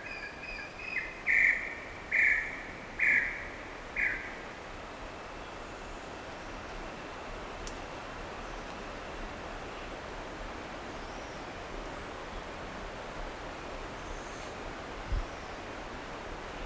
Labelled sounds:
Tawny-breasted Tinamou (Nothocercus julius)
- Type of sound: song